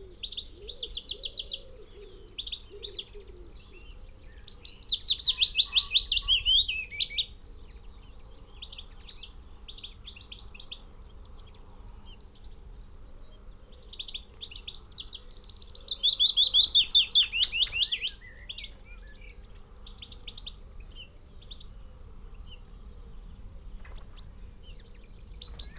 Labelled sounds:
Willow Warbler (Phylloscopus trochilus)
- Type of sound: song